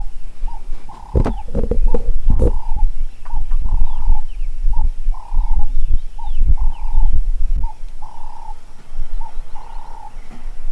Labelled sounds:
Ring-necked Dove (Streptopelia capicola)
- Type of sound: song
- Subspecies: tropica
- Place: Serengeti, Mara Region, Tanzania
- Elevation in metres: 1300
- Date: 2022-07-22 06:30